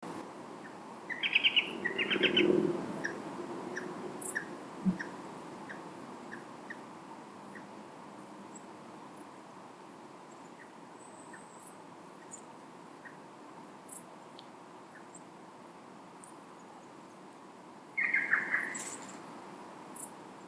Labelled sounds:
Grey-headed Woodpecker (Picus canus)
- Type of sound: alarm call, call
- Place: Augsburg, Siebentischwald, east of past Behringer Hof, Germany
- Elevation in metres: 500
- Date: 2017-07-23 20:30